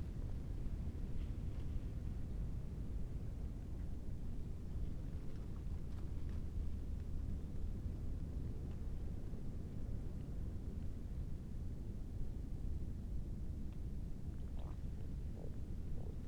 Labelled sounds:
Common Frog (Rana temporaria)
- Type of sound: advertisement call